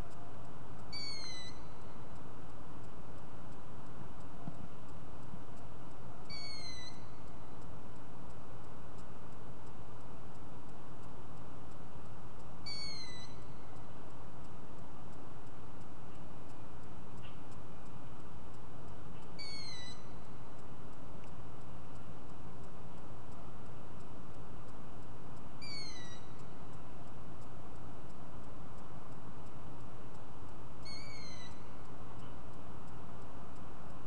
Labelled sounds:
Long-eared Owl (Asio otus)
- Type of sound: call?